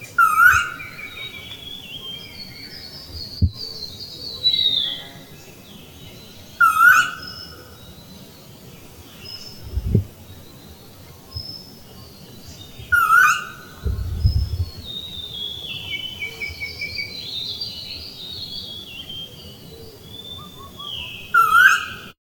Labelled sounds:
Blue-naped Pitta (Hydrornis nipalensis)
- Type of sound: song